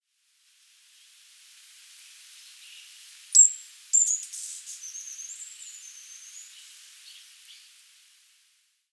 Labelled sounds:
Green-backed Firecrown (Sephanoides sephaniodes)
- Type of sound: flight call
- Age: adult
- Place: Parque San Borja, Santiago, Región Metropolitana, Chile
- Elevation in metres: 600
- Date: 2020-04-27 07:00
- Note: Audiomoth capture